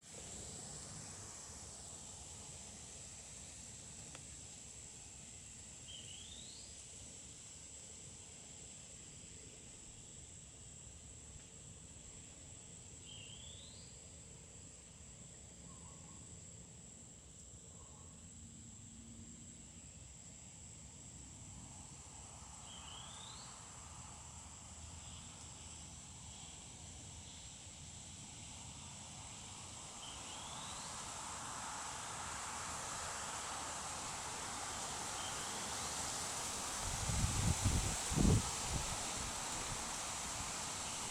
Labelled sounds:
Spot-breasted Wren (Pheugopedius maculipectus)
- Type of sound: call
- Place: Ecoparque El Espino, Santa Tecla, La Libertad, El Salvador
- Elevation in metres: 1000
- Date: 2015-09-05 12:00
- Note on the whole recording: Wind noise in part of the recording. There is a military academy not too far, and they seemed to have shooting practices